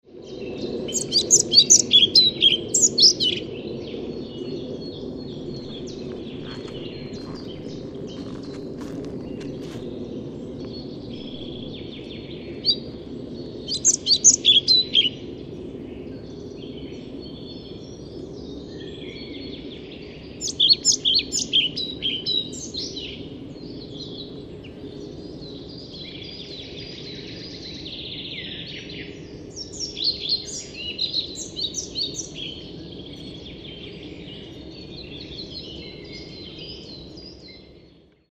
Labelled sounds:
European Pied Flycatcher (Ficedula hypoleuca)
- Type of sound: song
- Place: Viernheimer Heide, Germany
- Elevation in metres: 97
- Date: 2011-04-20 10:00
- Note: grey-brown male, singing near a nest box